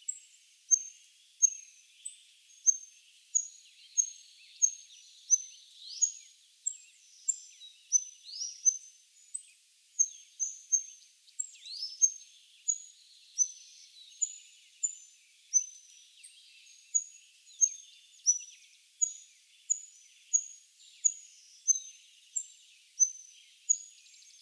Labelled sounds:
Blue-throated Mountaingem (Lampornis clemenciae)
- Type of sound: song